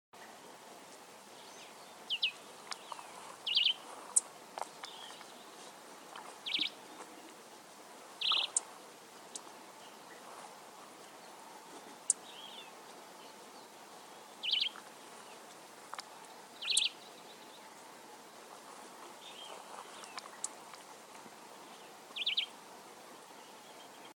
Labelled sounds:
Hooded Tanager (Nemosia pileata)
- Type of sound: call
- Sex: male
- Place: Feliciano, Entre Ríos, Argentina
- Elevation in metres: 70
- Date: 2020-10-17 11:00
- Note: Sound obtained from video recording with a photographic camera High-pass filter was used